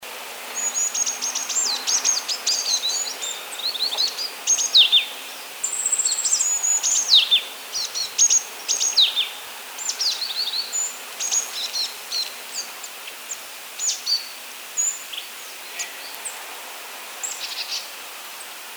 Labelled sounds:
Rufous-vented Tit (Periparus rubidiventris)
- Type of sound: call
- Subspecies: beavani
- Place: Bei Mu-Ping area, Wolong-Balang Shan highway, Sichuan, China
- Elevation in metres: 3000
- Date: 2006-04-27 16:00